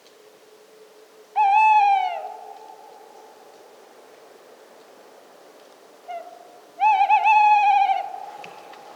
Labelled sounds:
Tawny Owl (Strix aluco)
- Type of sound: song
- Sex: male
- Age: adult
- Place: Hameln-Pyrmont (near Coppenbrügge), Niedersachsen, Germany
- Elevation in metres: 220
- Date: 2020-11-27 20:37